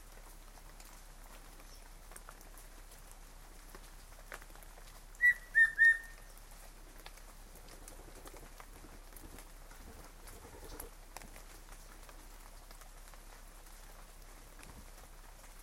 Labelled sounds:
Bay Antpitta (Grallaria capitalis)
- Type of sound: song